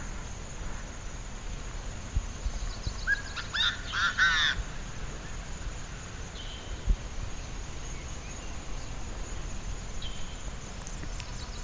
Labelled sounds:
Chinese Francolin (Francolinus pintadeanus)
- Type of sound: song
- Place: Tai Mo Shan, Hong Kong, China
- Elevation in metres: 700
- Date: 2017-05-02 11:00